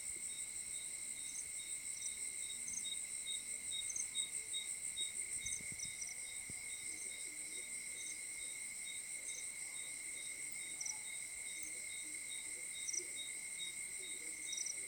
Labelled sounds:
Greyish Eagle-Owl (Bubo cinerascens)
- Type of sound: song